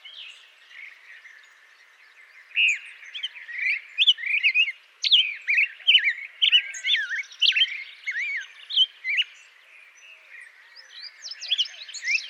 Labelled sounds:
Black-headed Grosbeak (Pheucticus melanocephalus)
- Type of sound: song